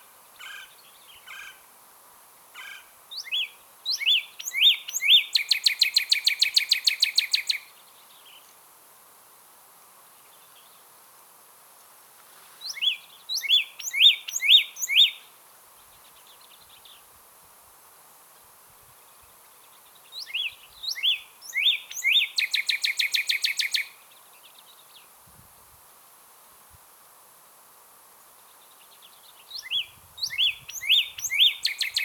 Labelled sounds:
Northern Cardinal (Cardinalis cardinalis)
- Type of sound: song